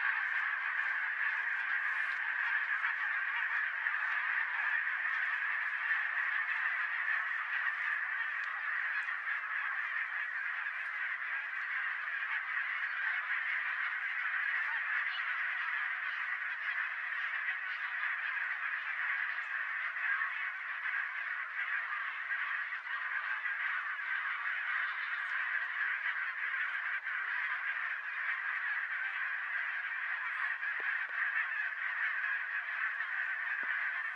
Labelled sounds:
Barnacle Goose (Branta leucopsis)
- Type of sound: flight call